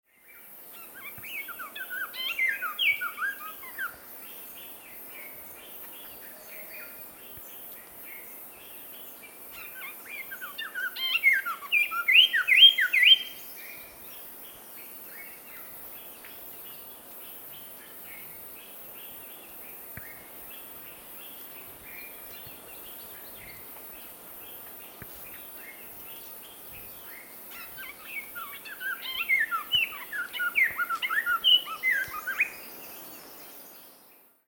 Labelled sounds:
African Hill Babbler (Sylvia abyssinica)
- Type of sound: song
- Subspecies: abyssinica
- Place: Saimo Hills, Kenya
- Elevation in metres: 2500
- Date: 2018-11-05 09:10